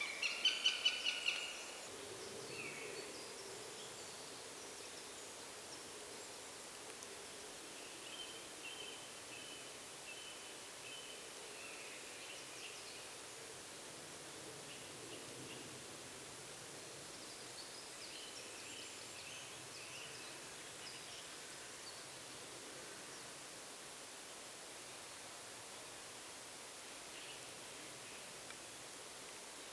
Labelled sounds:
Northern Goshawk (Accipiter gentilis)
- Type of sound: song